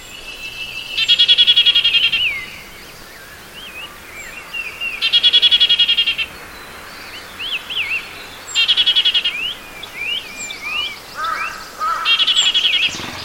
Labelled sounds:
Chinese White-browed Rosefinch (Carpodacus dubius)
- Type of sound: call
- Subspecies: dubius
- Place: Baxi Forest, Sichuan Sheng, China
- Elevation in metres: 3000
- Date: 2015-06-01 09:30